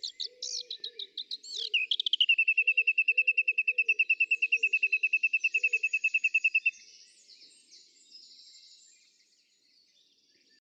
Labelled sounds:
Eurasian Blackcap (Sylvia atricapilla)